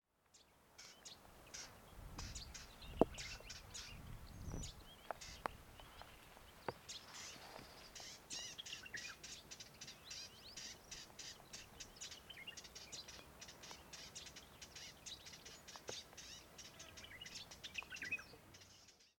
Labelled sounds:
Menetries's Warbler (Curruca mystacea)
- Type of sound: call
- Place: Bhalghelam Island, United Arab Emirates
- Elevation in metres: 0
- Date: 2020-10-19 10:00
- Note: Single bird giving fizzing, angry calls with Plain Leaf Warbler calling regularly at same time